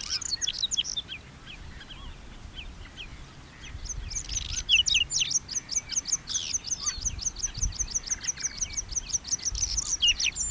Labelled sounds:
Whinchat (Saxicola rubetra)
- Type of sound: song